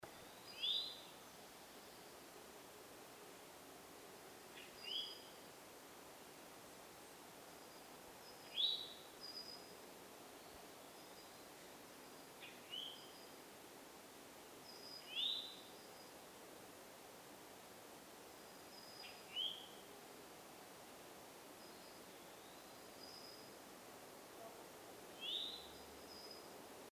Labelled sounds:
Eastern Towhee (Pipilo erythrophthalmus)
- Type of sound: call
- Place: Michigan, Island Lake SRA, United States
- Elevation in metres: 260
- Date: 2016-06-21 10:00